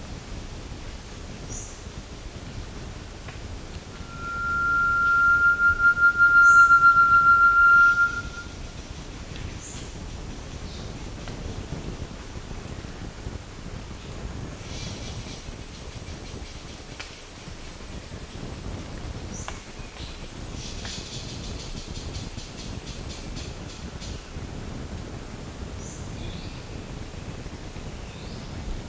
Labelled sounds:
Brazilian Tinamou (Crypturellus strigulosus)
- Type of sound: song